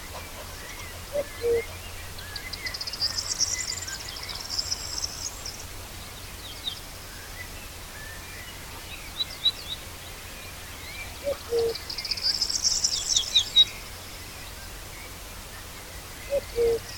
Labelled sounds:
Common Cuckoo (Cuculus canorus)
- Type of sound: song